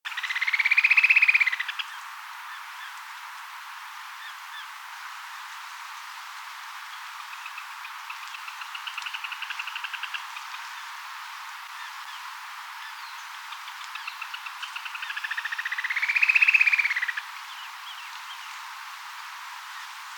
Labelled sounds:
Great Xenops (Megaxenops parnaguae)
- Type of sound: song
- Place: Palmeiras, Bahia, Brazil
- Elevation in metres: 750
- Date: 2004-09-18 00:00